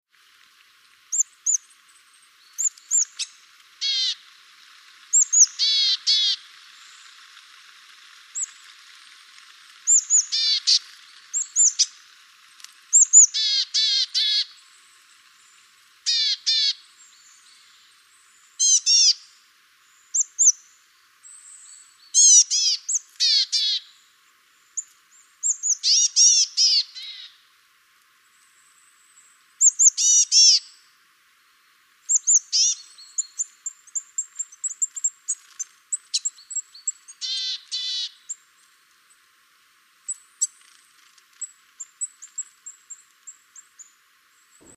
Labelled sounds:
Willow Tit (Poecile montanus)
- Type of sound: Call
- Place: Ransberg, Tibro, Västergötland, Sweden
- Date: 2008-09-21